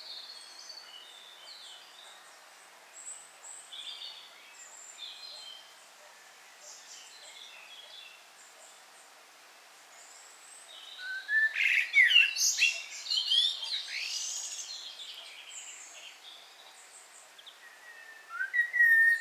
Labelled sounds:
Common Blackbird (Turdus merula)
- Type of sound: song